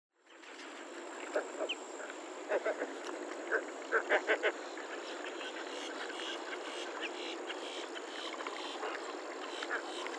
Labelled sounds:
Roseate Spoonbill (Platalea ajaja)
- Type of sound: call
- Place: Viera Wetlands, Florida, United States
- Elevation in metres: 10
- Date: 2013-11-20 08:29
- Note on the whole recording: A pair of Roseate Spoonbills are having a friendly conversation. They would often stick their bills up in the air when they called. They flew off together at the end of the recording. They were with a large and highly concentrated wading bird flock feeding on the fish concentrated in the almost dried up pond. There is no vocalization of White Pelican, but its splashing at take off is heard twice in recording, including at 4:32